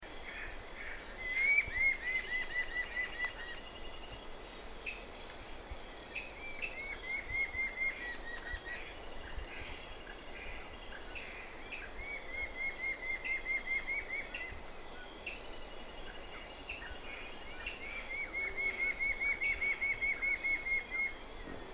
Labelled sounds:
Curve-billed Scythebill (Campylorhamphus procurvoides)
- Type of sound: song
- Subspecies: multostriatus
- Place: Parauapebas, State of Pará, Brazil
- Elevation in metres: 200
- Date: 2019-09-19 07:30